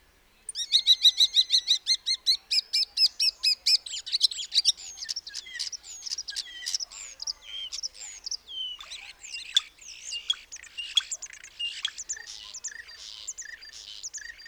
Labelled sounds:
Common Starling (Sturnus vulgaris)
- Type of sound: song